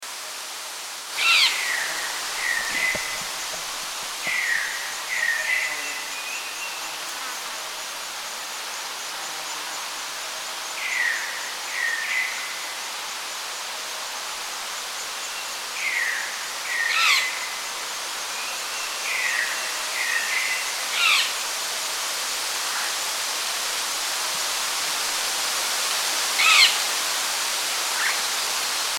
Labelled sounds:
Meves's Starling (Lamprotornis mevesii)
- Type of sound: call
- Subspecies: mevesii
- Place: Liwonde NP southern area, Machinga, Southern Region, Malawi
- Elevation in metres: 480
- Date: 2015-12-06 08:04